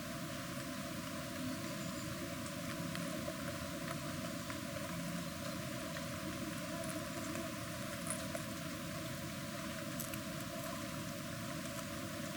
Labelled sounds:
Common Blackbird (Turdus merula)